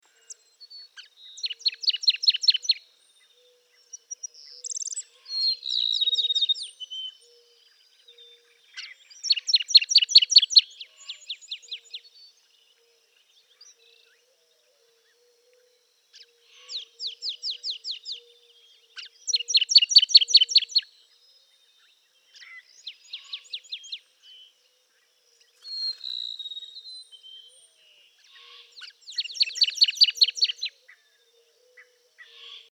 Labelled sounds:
Canyon Towhee (Melozone fusca)
- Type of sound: song
- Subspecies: mesoleuca
- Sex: male
- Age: adult
- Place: Leslie Creek (lower), Cochise County, Arizona, United States
- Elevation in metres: 1300
- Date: 2022-08-14 05:51
- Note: singing from the top of a fence post briefly; countersinging